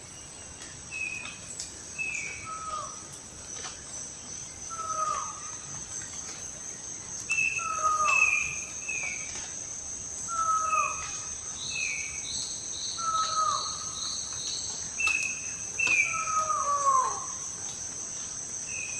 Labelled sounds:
Collared Forest Falcon (Micrastur semitorquatus)
- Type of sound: song
- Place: Pipeline Road, Soberania National Park, Panama
- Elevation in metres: 70
- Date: 2020-07-28 08:06